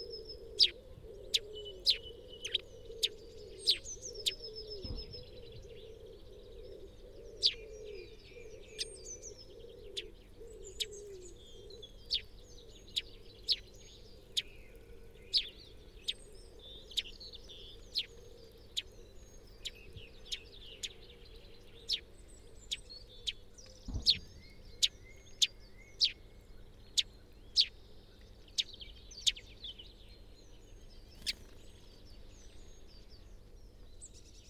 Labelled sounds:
Eurasian Tree Sparrow (Passer montanus)
- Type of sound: call